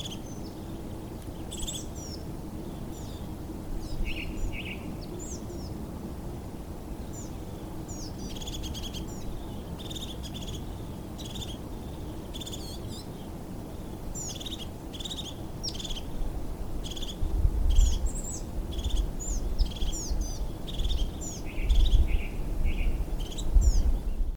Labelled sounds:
European Crested Tit (Lophophanes cristatus)
- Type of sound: alarm call